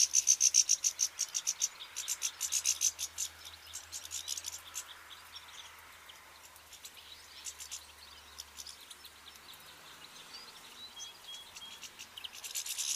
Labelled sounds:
European Goldfinch (Carduelis carduelis)